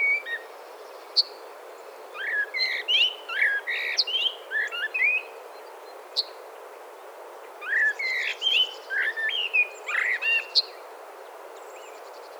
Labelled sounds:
Common Blackbird (Turdus merula)
- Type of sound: song